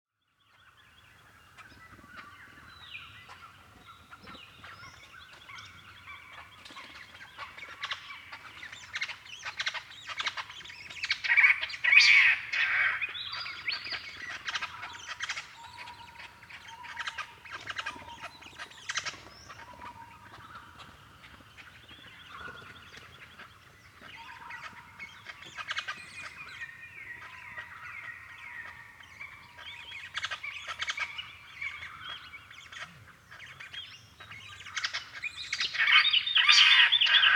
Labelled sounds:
White-browed Babbler (Pomatostomus superciliosus)
- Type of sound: call
- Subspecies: gilgandra
- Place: The Pilliga, New South Wales, Australia
- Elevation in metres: 320
- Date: 2020-06-28 07:30